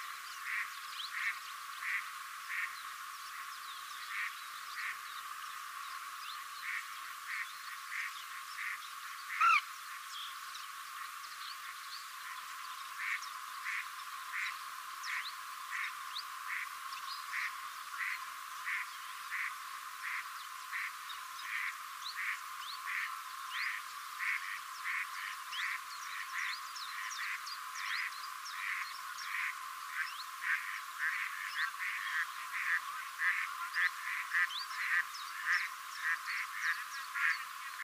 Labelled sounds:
Common Chiffchaff (Phylloscopus collybita)
- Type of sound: call